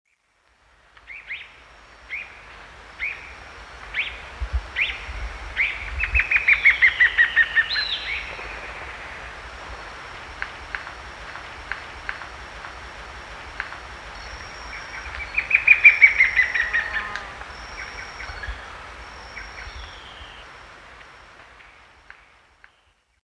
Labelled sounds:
Todd's Antwren (Herpsilochmus stictocephalus)
- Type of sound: song
- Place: Bolivar state, Venezuela
- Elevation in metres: 300
- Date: 2006-12-01